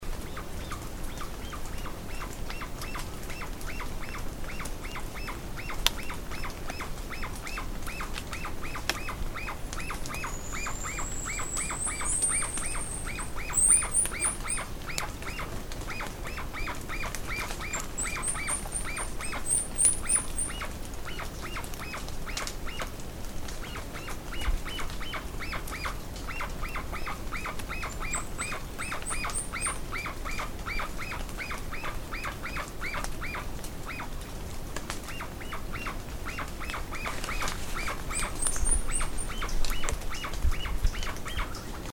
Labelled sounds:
Andean Guan (Penelope montagnii)
- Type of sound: call?
- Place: Cusco, Manu, EB Wayqecha, Peru
- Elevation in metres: 2900
- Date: 2010-07-17 08:30